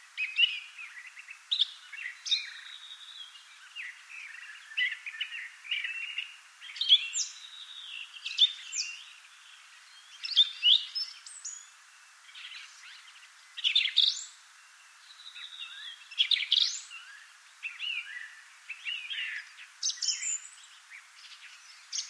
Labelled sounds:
Song Thrush (Turdus philomelos)
- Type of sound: song